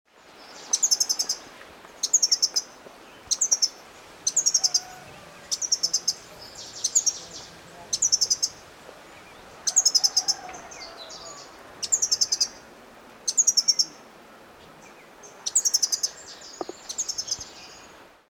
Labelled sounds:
African Dusky Flycatcher (Muscicapa adusta)
- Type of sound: call
- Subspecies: pumila
- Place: Iten, Kenya
- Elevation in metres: 2300
- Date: 2017-12-10 08:00